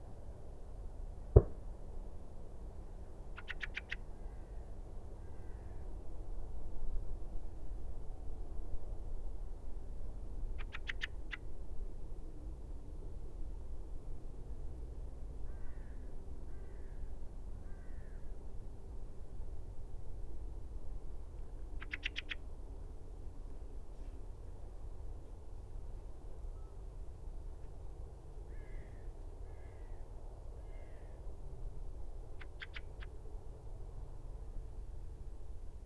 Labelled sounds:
Fieldfare (Turdus pilaris)